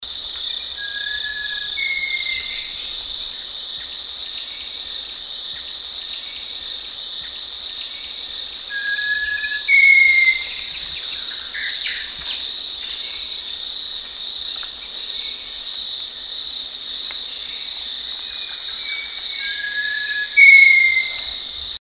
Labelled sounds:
Eastern Bearded Greenbul (Criniger chloronotus)
- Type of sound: song
- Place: Korup National Park, Cameroon
- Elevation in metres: 100
- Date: 2012-03-29
- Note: singing and moving about upper middle canopy